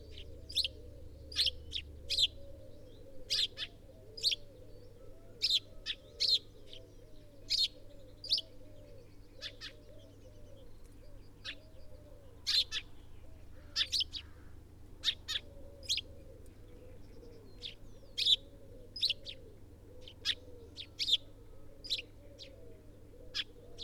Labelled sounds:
Eurasian Tree Sparrow (Passer montanus)
- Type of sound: call
- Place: Ryedale District (near Helperthorpe), North Yorkshire, England, United Kingdom
- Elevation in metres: 80
- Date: 2017-07-21 06:05